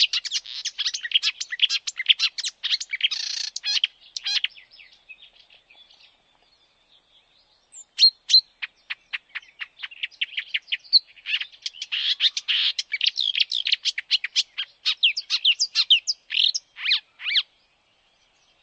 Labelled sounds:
Marsh Warbler (Acrocephalus palustris)